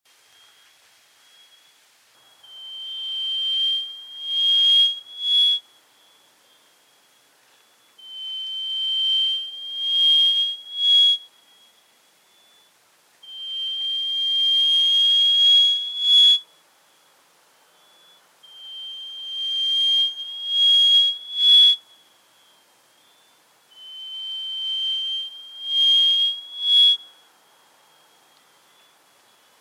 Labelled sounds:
Black-and-gold Cotinga (Lipaugus ater)
- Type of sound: song
- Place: Pico da Caledônia, Nova Friburgo, Rio de Janeiro, Brazil
- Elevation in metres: 1600
- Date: 2017-06-07 16:35